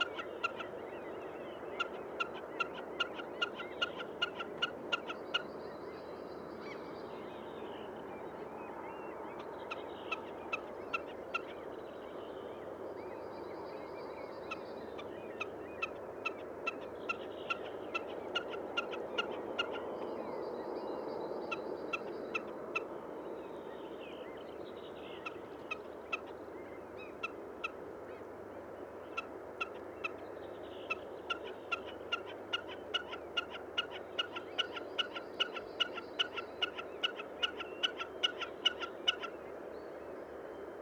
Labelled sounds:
Common Snipe (Gallinago gallinago)